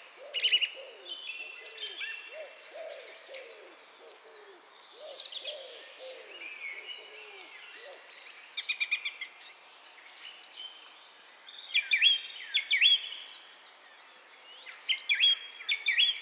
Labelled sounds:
Song Thrush (Turdus philomelos)
- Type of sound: song